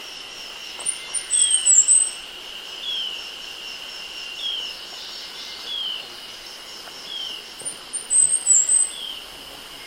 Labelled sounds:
Chestnut-crowned Warbler (Phylloscopus castaniceps)
- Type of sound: call, song
- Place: Foping Nature Reserve, Qinling Mountains, Shaanxi, China
- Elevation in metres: 1600
- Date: 2015-05-28 16:00